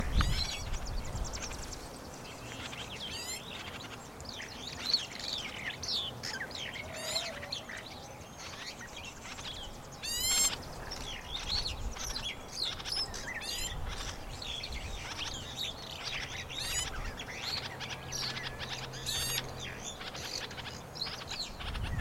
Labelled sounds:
Grey-backed Camaroptera (Camaroptera brevicaudata)
- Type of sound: call
- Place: Lake Elementaita, Kenya
- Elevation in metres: 1800
- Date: 2015-06-26 12:00